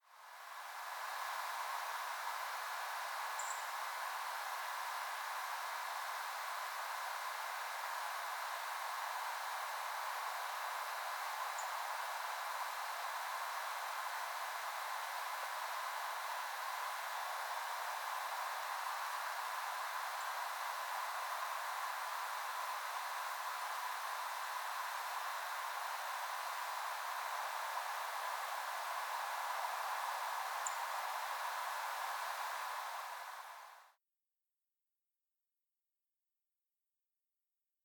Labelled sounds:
Song Thrush (Turdus philomelos)
- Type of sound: nocturnal flight call
- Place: Stockholm, Stockholm Municipality, Stockholms län, Sweden
- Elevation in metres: 40
- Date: 2020-09-18 03:30